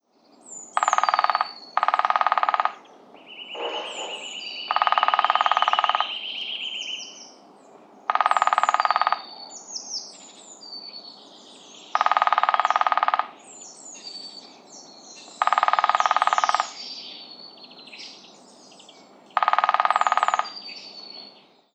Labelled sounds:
Lesser Spotted Woodpecker (Dryobates minor)
- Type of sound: drumming
- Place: Baggböle, Umeå, Västerbottens län, Sweden
- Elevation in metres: 10
- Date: 2022-04-11 07:00